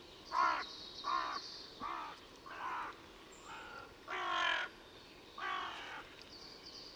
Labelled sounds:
Hooded Crow (Corvus cornix)
- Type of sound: flight call
- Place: Tähtvere Parish, Tartu maakond, Estonia
- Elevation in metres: 30
- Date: 2020-07-04 21:00